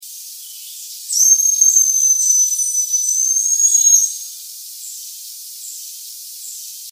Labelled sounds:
Golden-breasted Fruiteater (Pipreola aureopectus)
- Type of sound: song
- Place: Yacambu NP, Lara, Venezuela
- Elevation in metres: 1500
- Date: 2009-02-20